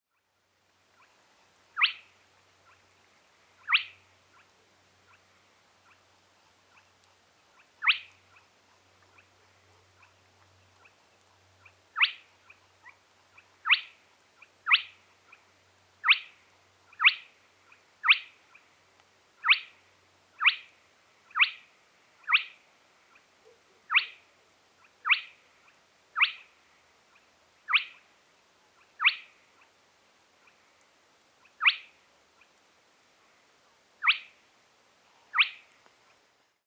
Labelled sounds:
Spotted Crake (Porzana porzana)
- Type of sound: song
- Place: Rämsi, Elva Parish, Tartu maakond, Estonia
- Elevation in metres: 30
- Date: 2020-04-27 22:00
- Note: Two birds singing. Some filters applied